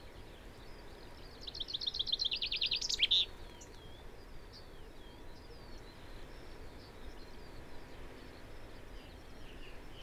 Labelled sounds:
Common Whitethroat (Curruca communis)
- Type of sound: song